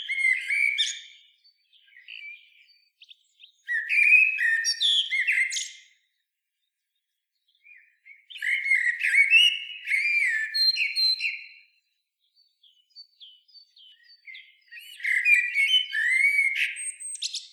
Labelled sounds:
Common Blackbird (Turdus merula)
- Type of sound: song